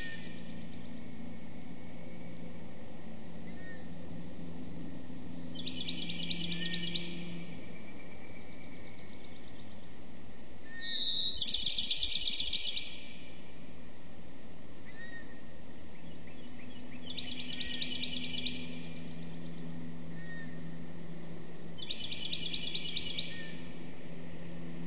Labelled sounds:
Bachman's Sparrow (Peucaea aestivalis)
- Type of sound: song